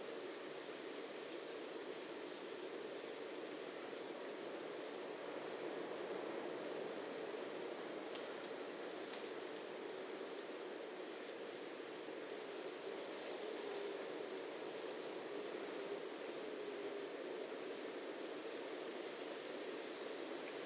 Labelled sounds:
White-breasted Thrasher (Ramphocinclus brachyurus)
- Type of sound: begging call